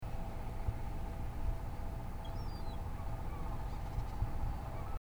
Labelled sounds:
Iceland Gull (Larus glaucoides)
- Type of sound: flight call
- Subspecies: kumlieni
- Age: adult
- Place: Shetland Islands, Scotland, United Kingdom
- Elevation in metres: 0
- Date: 2021-05-02 15:30
- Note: Flight call from adult in harbour, given as it dipped for food; high-pitched and sounds similar to glaucoides